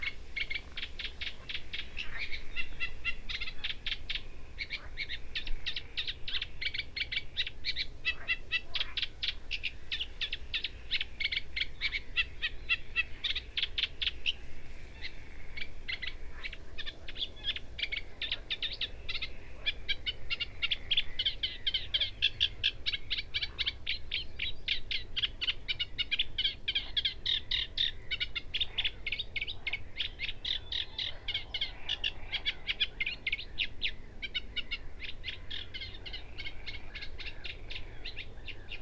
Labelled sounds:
Eurasian Reed Warbler (Acrocephalus scirpaceus)
- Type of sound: song
- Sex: male
- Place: Hensies, Hainaut, Wallonie, Belgium
- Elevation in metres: 20
- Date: 2020-05-26 16:30